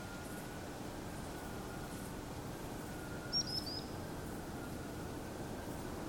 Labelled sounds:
Common Sandpiper (Actitis hypoleucos)
- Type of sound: nocturnal flight call
- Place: Mouroux, Seine-et-Marne, Île-de-France, France
- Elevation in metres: 140
- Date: 2021-10-16 01:00